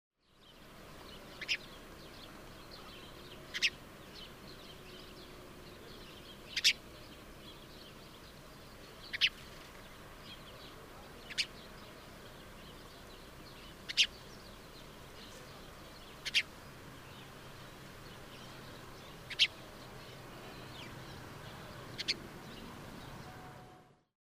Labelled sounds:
House Sparrow (Passer domesticus)
- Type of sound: call
- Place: Dhofar Governorate, Oman
- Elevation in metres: 160
- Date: 2023-01-22 17:00